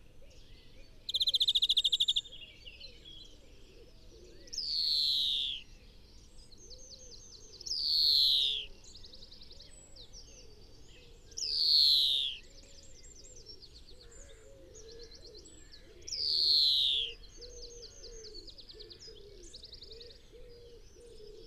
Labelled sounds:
European Greenfinch (Chloris chloris)